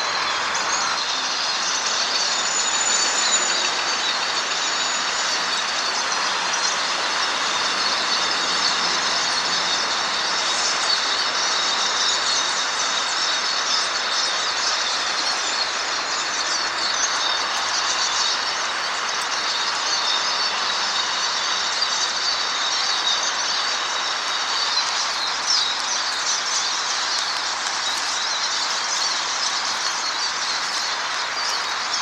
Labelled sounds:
Eurasian Siskin (Spinus spinus)
- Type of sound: call